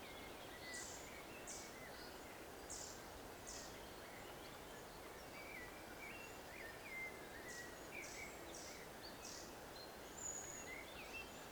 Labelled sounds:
Long-tailed Tit (Aegithalos caudatus)
- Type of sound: call